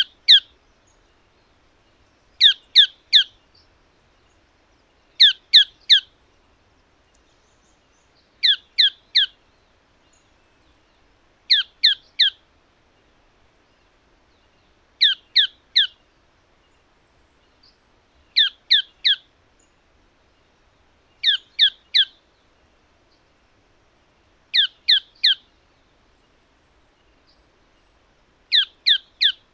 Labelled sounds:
Tschudi's Tapaculo (Scytalopus acutirostris)
- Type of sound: call